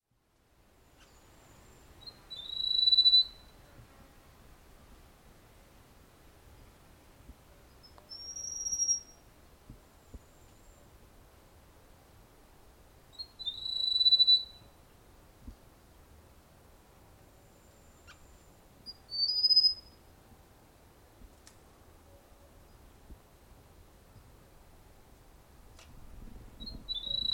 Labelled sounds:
Mountain Tailorbird (Phyllergates cucullatus)
- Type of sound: call, song
- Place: Poco Ranaka, Flores, Indonesia
- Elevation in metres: 1600
- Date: 2017-07-14 17:00
- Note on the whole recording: Pair singing and (from 0:32) repeated calling in response to playback. Flying across track and moving through low bushes